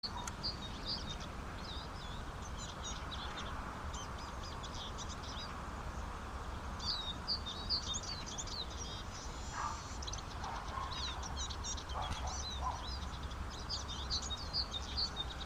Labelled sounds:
Eurasian Siskin (Spinus spinus)
- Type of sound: song
- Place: Benevento, Provincia di Benevento, Campania, Italy
- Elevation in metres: 120
- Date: 2016-03-21 07:00
- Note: I have registered this on a bicycle path, among gardens and cultivated fields. One of the songs is og the great tit. The other is maybe Phoenicurus ochruros? Thanks for your help!